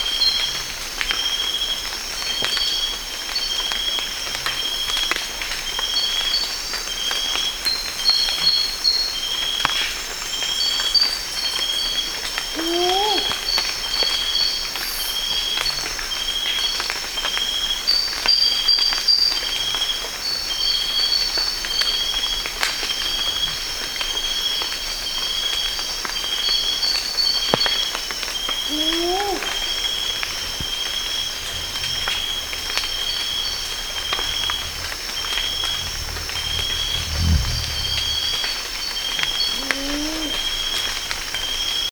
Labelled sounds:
Mottled Owl (Strix virgata)
- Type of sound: call, song
- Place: Dekma, Santa Cruz, Bolivia
- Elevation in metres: 220
- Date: 2019-12-16 05:04
- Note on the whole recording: I shortened the interval of the last call by about 15 seconds